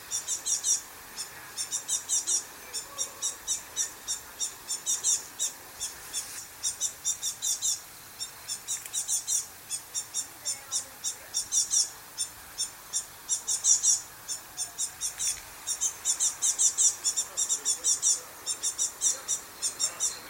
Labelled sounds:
Great Tit (Parus major)
- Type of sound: begging call
- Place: Parque do Bom Jesus (near Braga), Braga, Braga, Portugal
- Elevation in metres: 400
- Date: 2022-07-28 09:47